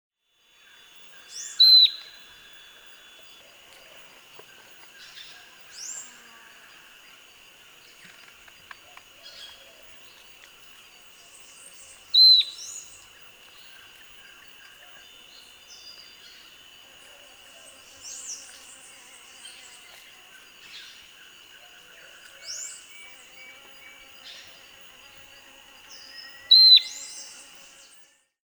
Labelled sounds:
Rufous Casiornis (Casiornis rufus)
- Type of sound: call
- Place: Brazil Cristalino Jungle Lodge, MT, Brazil
- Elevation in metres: 200
- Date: 2011-08-10 8:50